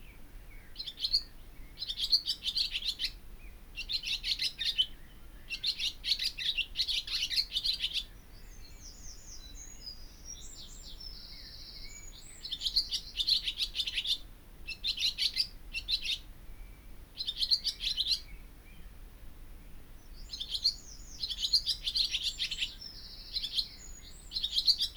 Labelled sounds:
Barn Swallow (Hirundo rustica)
- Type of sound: song